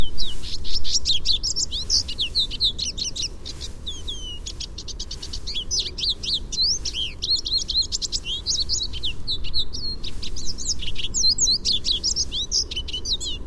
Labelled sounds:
Lesser Goldfinch (Spinus psaltria)
- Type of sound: song
- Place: Botanical Garden UNAM, Mexico
- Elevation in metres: 2300
- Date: 2013-09-20 08:30